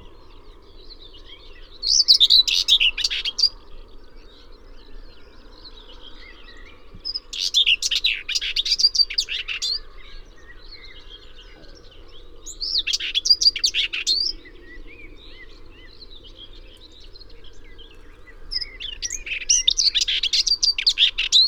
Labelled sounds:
Common Whitethroat (Curruca communis)